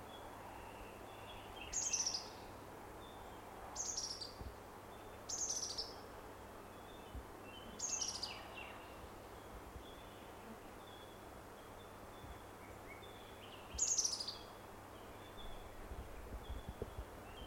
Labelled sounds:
Azure Tit (Cyanistes cyanus)
- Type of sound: call